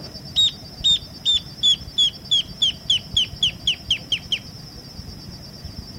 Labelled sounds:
Greater Thornbird (Phacellodomus ruber)
- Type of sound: song
- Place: Argentina Colonia Pelegrini Corrientes, Argentina
- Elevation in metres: 0
- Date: 2006-09-09